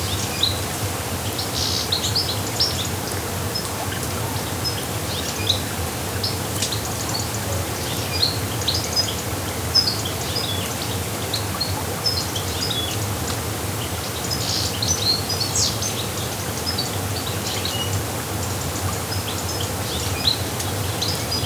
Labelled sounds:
European Goldfinch (Carduelis carduelis)
- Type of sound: song
- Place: Santa Maria, Tavira, Faro, Portugal
- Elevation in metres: 10
- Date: 2018-12-07 11:50